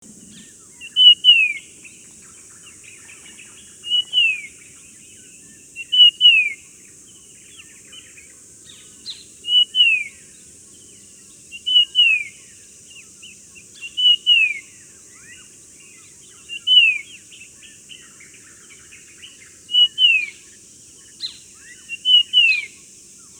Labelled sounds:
Puff-throated Babbler (Pellorneum ruficeps)
- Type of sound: call
- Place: Bondla Wildlife Sanctuary, North Goa, Goa, India
- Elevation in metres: 320
- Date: 2011-05-21 07:40